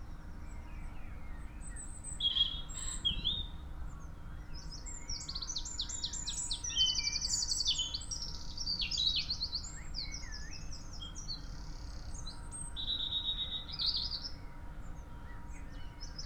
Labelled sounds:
Eurasian Wren (Troglodytes troglodytes)
- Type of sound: song